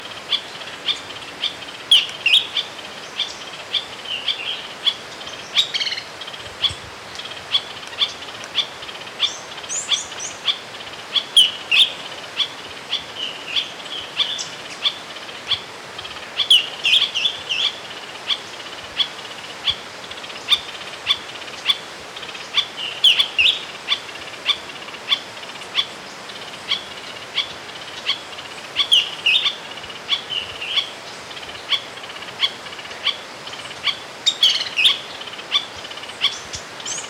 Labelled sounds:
Rufous-capped Spinetail (Synallaxis ruficapilla)
- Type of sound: song
- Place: Ubatuba - Pica Pau area, Sao Paulo, Brazil
- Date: 2004-07-25 10:00
- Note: ID certainty 100%. (Archiv. tape 324 side A track 28 seq. A)